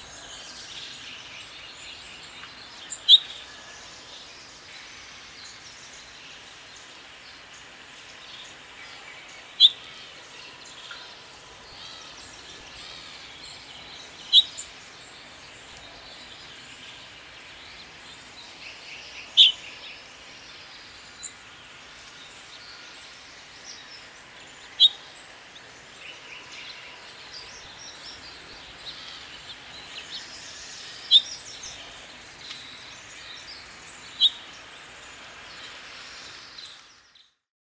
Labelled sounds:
Hooded Oriole (Icterus cucullatus)
- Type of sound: call